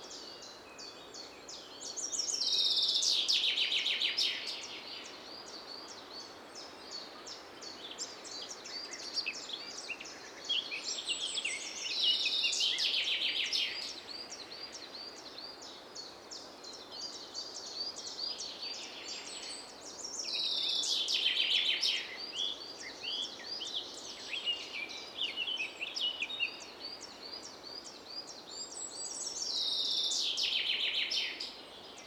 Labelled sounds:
Common Chaffinch (Fringilla coelebs)
- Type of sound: song